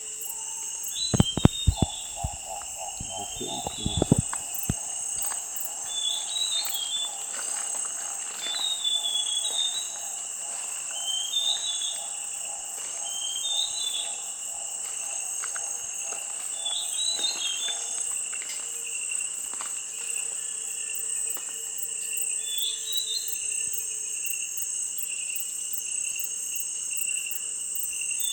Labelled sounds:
Forest Robin (Stiphrornis erythrothorax)
- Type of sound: masl song
- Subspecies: erythrothorax
- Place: Ankasa NP Ghana, Ghana
- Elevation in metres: 20
- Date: 2021-11-08 10:30